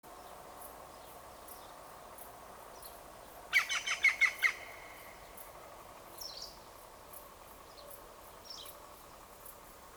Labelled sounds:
European Green Woodpecker (Picus viridis)
- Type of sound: call
- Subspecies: viridis
- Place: Bursak, Ibresinsky District, Chuvashia, Russian Federation
- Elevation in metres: 140
- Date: 2019-09-10 07:00